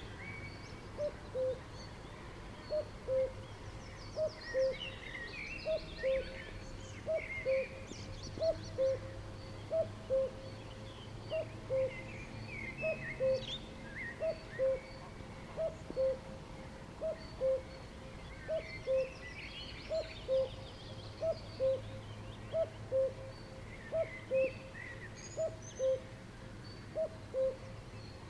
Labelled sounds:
Common Cuckoo (Cuculus canorus)
- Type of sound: song